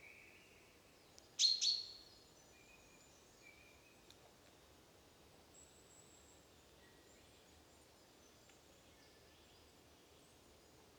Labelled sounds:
Common Chaffinch (Fringilla coelebs)
- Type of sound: call